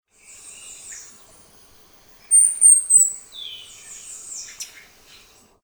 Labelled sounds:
Ecuadorian Piedtail (Phlogophilus hemileucurus)
- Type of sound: song
- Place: Wildsumaco, 5km NW Guagua Sumaco, Napo, Ecuador
- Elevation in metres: 1450
- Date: 2011-02-19 7:45